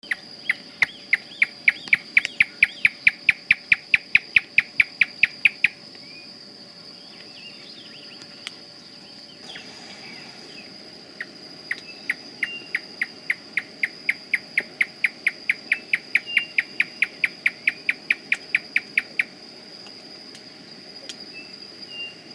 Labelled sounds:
Maranon Crescentchest (Melanopareia maranonica)
- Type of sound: song
- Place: Road to Gocta Falls, Provincia de Bongará, Amazonas, Peru
- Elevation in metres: 1700
- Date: 2016-11-10 10:00
- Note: Bird moving around in bushes while calling